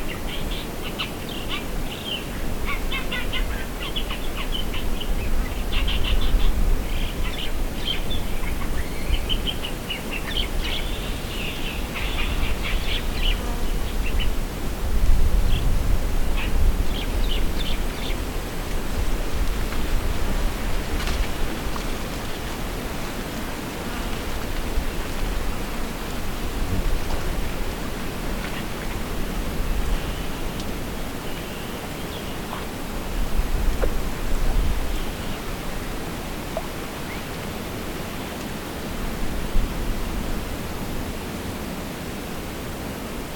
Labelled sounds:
Cook Reed Warbler (Acrocephalus kerearako)
- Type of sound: song